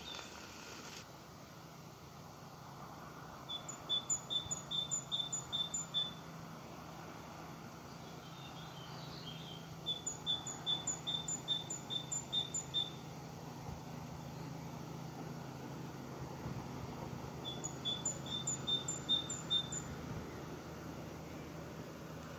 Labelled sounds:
Great Tit (Parus major)
- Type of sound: song